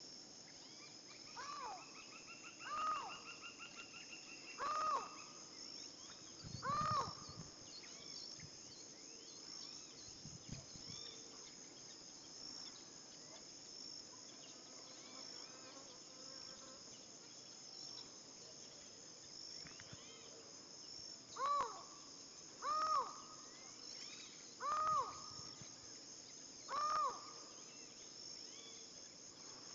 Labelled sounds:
Collared Forest Falcon (Micrastur semitorquatus)
- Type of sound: call
- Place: Estanque de Aguas Negras, San Blas, Nayarit, Mexico
- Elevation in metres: 10
- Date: 2014-05-02 20:20